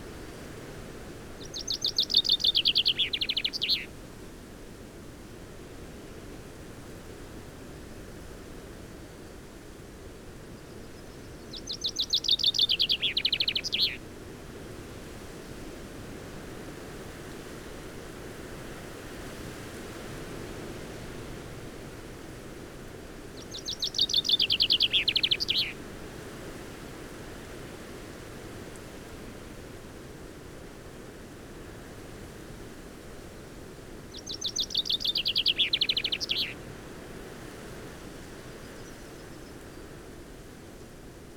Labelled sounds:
Common Chaffinch (Fringilla coelebs)
- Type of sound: song